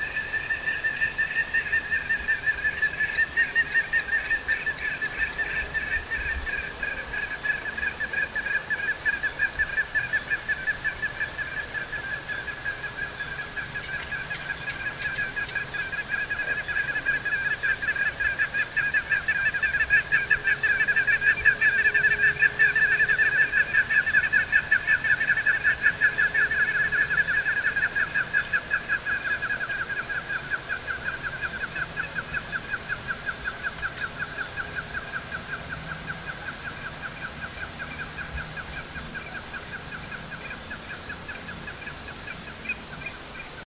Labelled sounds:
Double-striped Thick-knee (Burhinus bistriatus)
- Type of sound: call